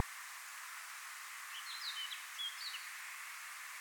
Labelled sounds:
Eurasian Blackcap (Sylvia atricapilla)
- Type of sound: flight call, song
- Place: Maarn, Utrechtse Heuvelrug, Utrecht, Netherlands
- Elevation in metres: 10
- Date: 2019-04-05 03:30